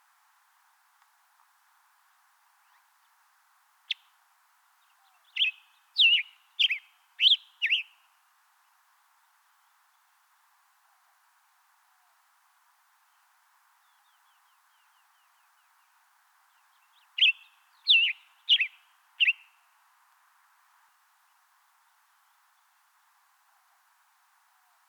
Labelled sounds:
Hepatic Tanager (Piranga hepatica)
- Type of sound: song